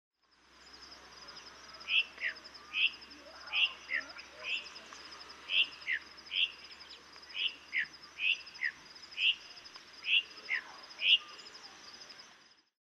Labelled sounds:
Rüppell's Robin-Chat (Cossypha semirufa)
- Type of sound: call
- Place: Portuguese bridge, Debre Libanos, Ethiopia
- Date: 2015-11-30 18:30